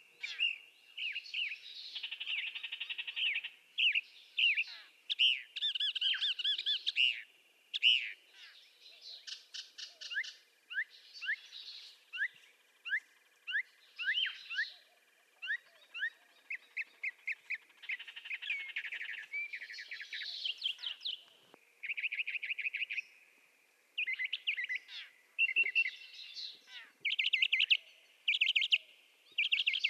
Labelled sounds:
Northern Mockingbird (Mimus polyglottos)
- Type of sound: song